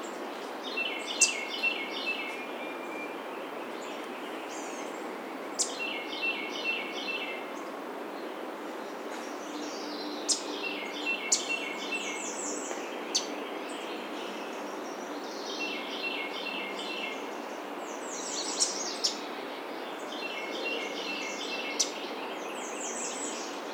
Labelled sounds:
Wilson's Warbler (Cardellina pusilla)